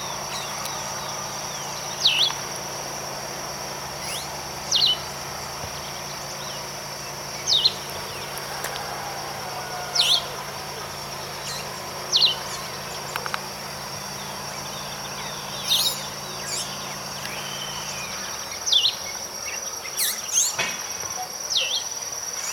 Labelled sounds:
Chivi Vireo (Vireo chivi)
- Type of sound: song